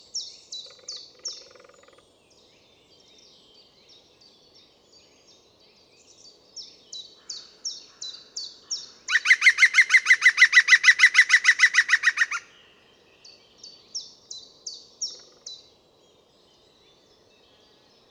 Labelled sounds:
European Green Woodpecker (Picus viridis)
- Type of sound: drumming
- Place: Ville-d'Avray, Hauts-de-Seine, Île-de-France, France
- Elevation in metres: 120
- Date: 2020-04-04 07:00